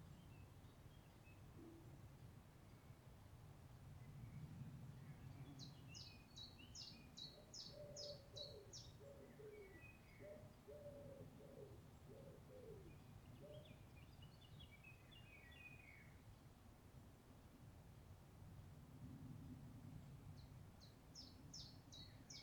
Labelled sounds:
Common Chiffchaff (Phylloscopus collybita)